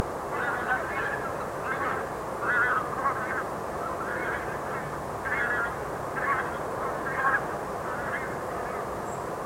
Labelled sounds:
Tundra Bean Goose (Anser serrirostris)
- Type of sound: flight call
- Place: Maarn, Utrechtse Heuvelrug, Utrecht, Netherlands
- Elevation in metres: 10
- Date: 2018-03-04 05:00